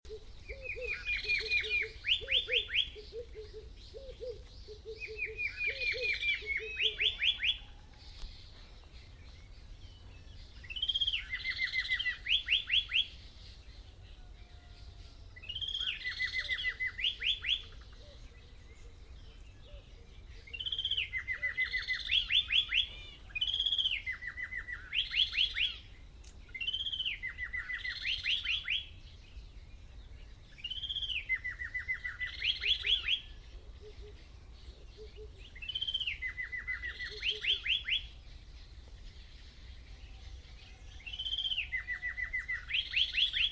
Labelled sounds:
Grey-capped Warbler (Eminia lepida)
- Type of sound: song
- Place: Maruri, Nairobi, Kenya
- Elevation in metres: 1800
- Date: 2008-05-02 06:45